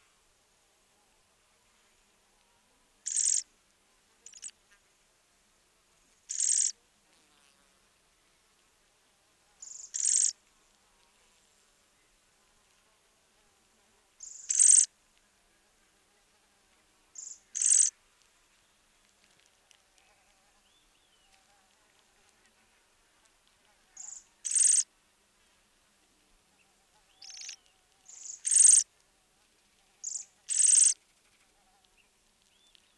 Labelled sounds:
Bohemian Waxwing (Bombycilla garrulus)
- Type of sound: begging call